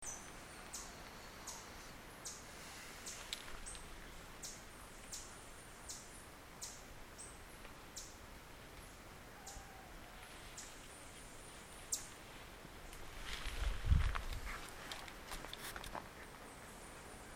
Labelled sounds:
Violet Sabrewing (Campylopterus hemileucurus)
- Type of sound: song
- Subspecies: hemileucurus
- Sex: male
- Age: adult
- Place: San Pedro Sula, Departamento de Cortés, Honduras
- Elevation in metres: 1500
- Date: 2019-04-05 09:30
- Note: At lek